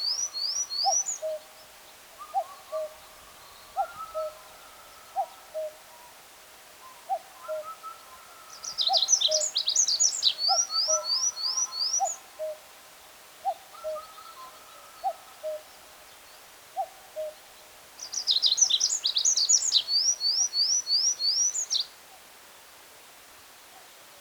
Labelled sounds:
Olive-backed Pipit (Anthus hodgsoni)
- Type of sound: song